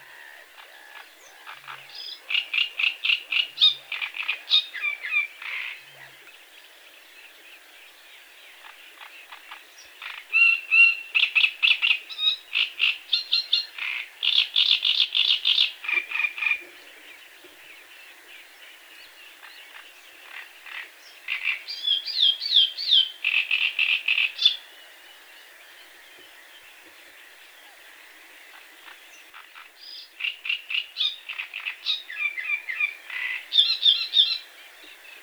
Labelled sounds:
Great Reed Warbler (Acrocephalus arundinaceus)
- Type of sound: song